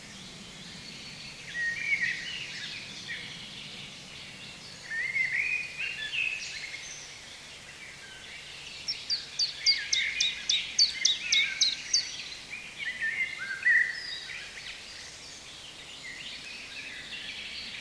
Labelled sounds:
Common Chiffchaff (Phylloscopus collybita)